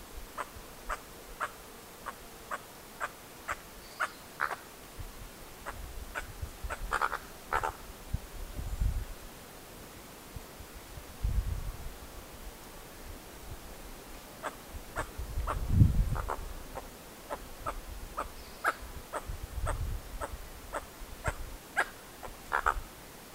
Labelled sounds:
White-throated Toucanet (Aulacorhynchus albivitta)